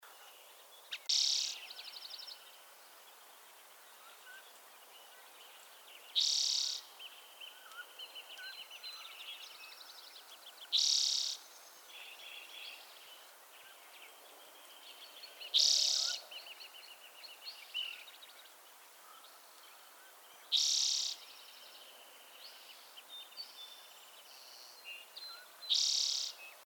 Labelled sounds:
Spotted Towhee (Pipilo maculatus)
- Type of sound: song
- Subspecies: megalonyx
- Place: Santa Ana River Valley, San Bernardino Mountains, United States
- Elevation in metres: 1500
- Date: 2006-05-04 08:00